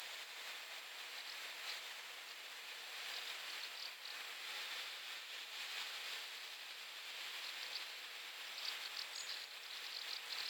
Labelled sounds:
Common House Martin (Delichon urbicum)
- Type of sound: flight call
- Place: Plaça Vila VNG - Catalunya, Spain
- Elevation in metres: 20
- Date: 2022-09-05 06:25